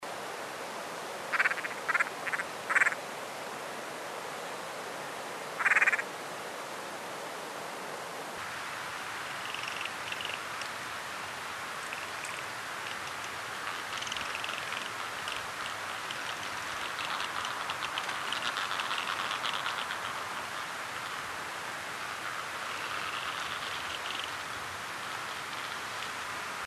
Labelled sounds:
Red-crested Cotinga (Ampelion rubrocristatus)
- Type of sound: call
- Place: Corani, Chapare, Cochabamba, Bolivia
- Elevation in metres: 3300
- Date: 2021-02-25 14:30
- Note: DCB 830-17, during agonistic encounter between three adult males